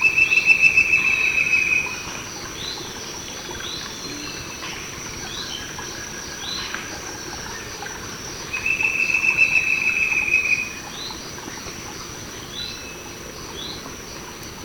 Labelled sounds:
Western Fire-eye (Pyriglena maura)
- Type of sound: song